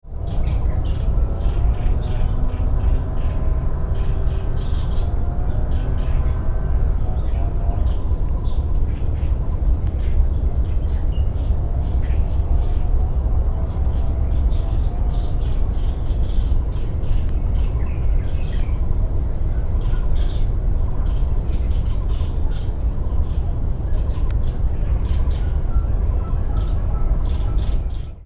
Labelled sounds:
Yellow-browed Warbler (Phylloscopus inornatus)
- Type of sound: call
- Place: Beitou District (near Taipei), Taipei City, Taiwan
- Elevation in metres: 0
- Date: 2013-03-09 08:30